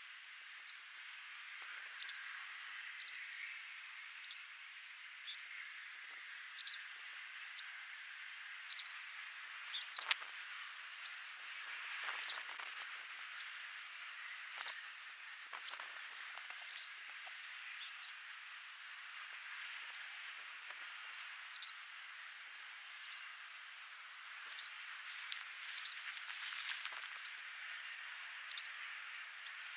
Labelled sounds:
Western Yellow Wagtail (Motacilla flava)
- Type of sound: call